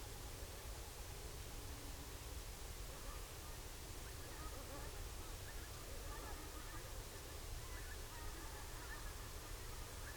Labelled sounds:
Pink-footed Goose (Anser brachyrhynchus)
- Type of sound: nocturnal flight call
- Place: Tjele, Viborg Municipality, Central Denmark Region, Denmark
- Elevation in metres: 10
- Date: 2022-10-18 23:30
- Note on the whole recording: Recording from start to the end of passage, in 4 min and 45 sec